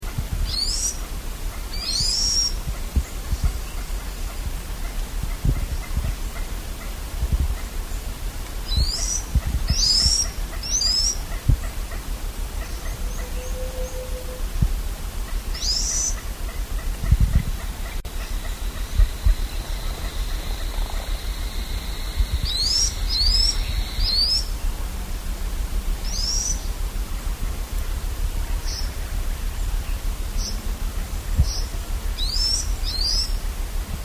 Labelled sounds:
White-banded Tyrannulet (Mecocerculus stictopterus)
- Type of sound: call
- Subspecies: taeniopterus
- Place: Pujyani, Cochabamba, Bolivia
- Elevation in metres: 2650
- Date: 1997-11-17 7:43
- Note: Two birds in canopy. At ca. 2900 m. scores for single call